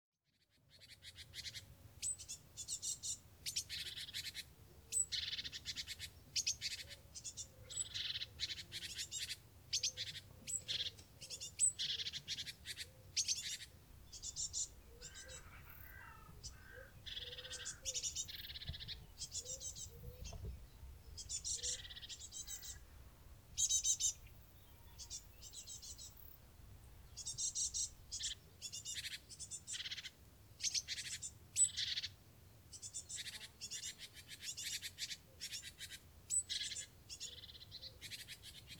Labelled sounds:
Great Tit (Parus major)
- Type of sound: alarm call, begging call, call
- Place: Acquapendente, Province of Viterbo, Lazio, Italy
- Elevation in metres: 400
- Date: 2022-07-23 09:00